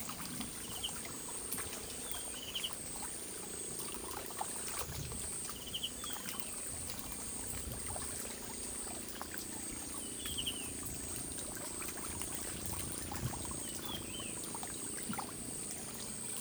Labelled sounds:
Puff-throated Babbler (Pellorneum ruficeps)
- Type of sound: song